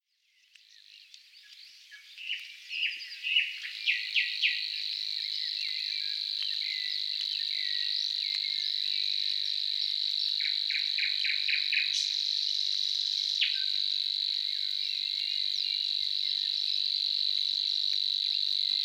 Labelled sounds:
Savi's Warbler (Locustella luscinioides)
- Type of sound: song
- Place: Kirkkojärvi, Hamina, Kymenlaakso, Finland
- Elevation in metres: 0
- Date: 2020-05-14 03:45
- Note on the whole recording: singing in the mild rain